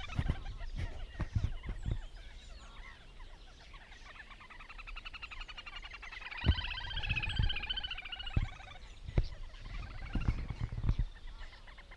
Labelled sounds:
Little Grebe (Tachybaptus ruficollis)
- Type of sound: call